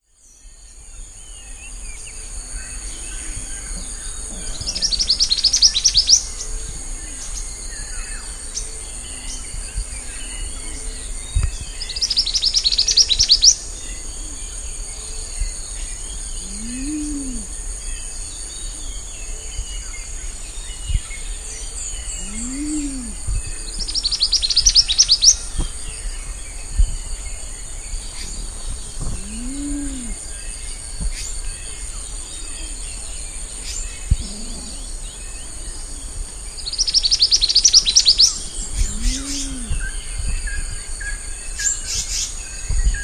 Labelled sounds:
Scarlet Minivet (Pericrocotus speciosus)
- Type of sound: song
- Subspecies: minythomelas
- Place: Teluk Dalam, Kabupaten Simeulue, Aceh, Indonesia
- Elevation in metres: 60
- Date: 2017-03-21 09:00